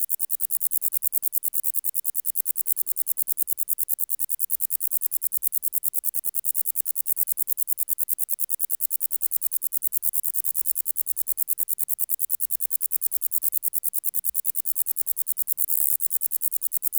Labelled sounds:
Croatian Meadow Bush-cricket (Bicolorana kraussi)
- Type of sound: calling song